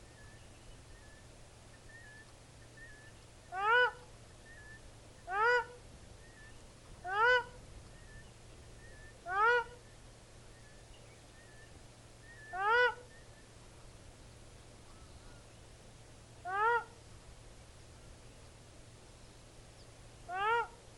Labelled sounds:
South African Shelduck (Tadorna cana)
- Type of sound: call
- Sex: female, male
- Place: TielmanRoos Rd, Bloemfontein, Free State, South Africa
- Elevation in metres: 1300
- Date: 2018-07-09 14:30